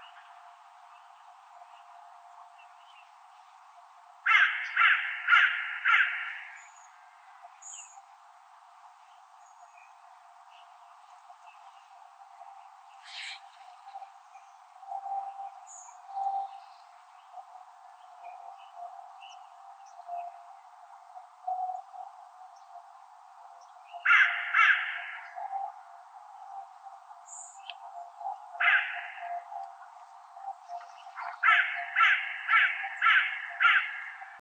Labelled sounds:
Carrion Crow (Corvus corone)
- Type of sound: call